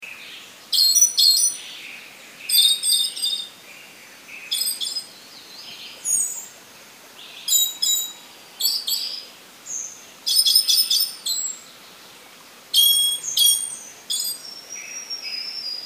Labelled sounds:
Blacksmith Thrush (Turdus subalaris)
- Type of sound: song
- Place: Serra da Moeda Natural Monument, Moeda, Minas Gerais, Brazil
- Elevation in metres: 1000
- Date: 2011-10-06 07:45
- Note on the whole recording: Semideciduous forest